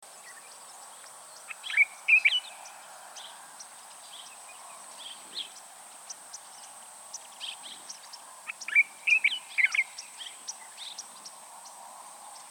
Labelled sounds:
African Red-eyed Bulbul (Pycnonotus nigricans)
- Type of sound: song
- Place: Benfontijn Gamereserve, Lejweleputswa, Free State, South Africa
- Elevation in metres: 1200
- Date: 2013-01-18